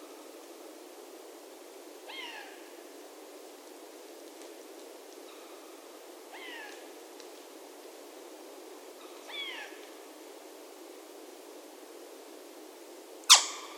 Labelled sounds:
Boreal Owl (Aegolius funereus)